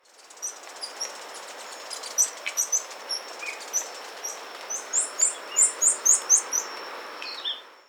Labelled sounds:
Pale-bellied Hermit (Phaethornis anthophilus)
- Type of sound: call, aggressive call
- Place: Bosque El Algarrobo, Vereda San Pedro, Tamara, Casanare, Colombia
- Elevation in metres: 560
- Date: 2015-03-21 07:15